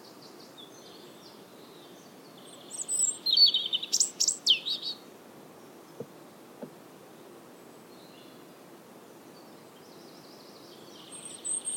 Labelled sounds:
European Robin (Erithacus rubecula)
- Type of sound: song